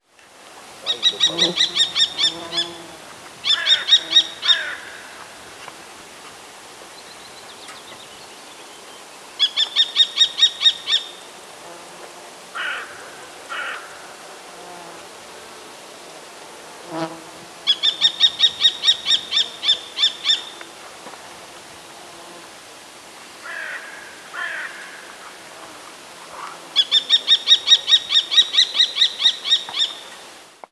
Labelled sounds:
Common Kestrel (Falco tinnunculus)
- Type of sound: call
- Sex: female
- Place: Tammistu, Tartu maakond, Estonia
- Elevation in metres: 70
- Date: 2020-06-26 11:30